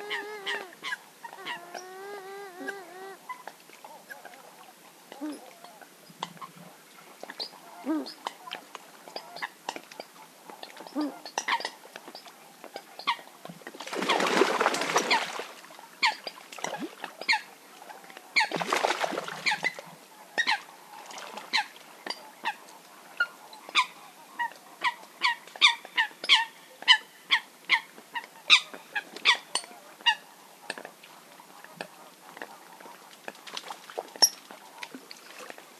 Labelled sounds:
Eurasian Coot (Fulica atra)
- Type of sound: call